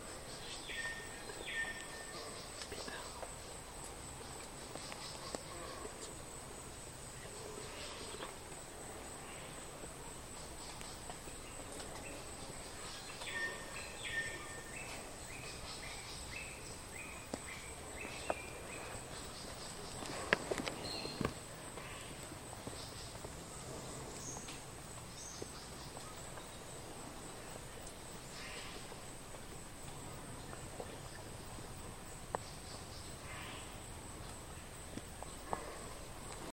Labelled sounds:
Flame Bowerbird (Sericulus ardens)
- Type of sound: call